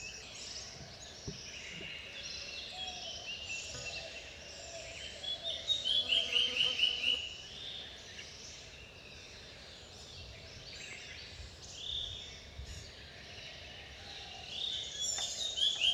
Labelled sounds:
Black-headed Cuckooshrike (Lalage melanoptera)
- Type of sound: call, song
- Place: Karwapani-Asarori Fireline, Dehradun, Uttarakhand, India
- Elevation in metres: 600
- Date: 2019-04-16 06:30